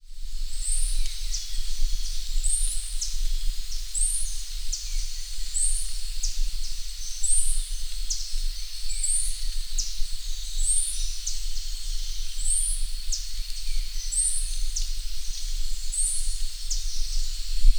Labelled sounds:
Paradise Tanager (Tangara chilensis)
- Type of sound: song
- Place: Wild Sumaco Lodge, Cantón Archidona, Napo, Ecuador
- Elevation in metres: 1500
- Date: 2024-03-08 06:42